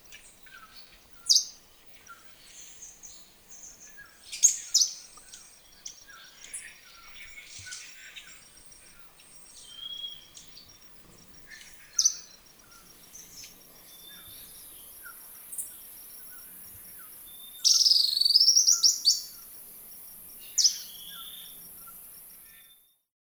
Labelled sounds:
Marble-faced Bristle Tyrant (Pogonotriccus ophthalmicus)